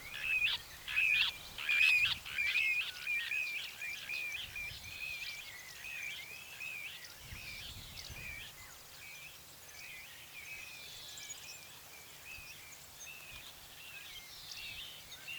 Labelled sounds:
Little Ringed Plover (Charadrius dubius)
- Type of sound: display flight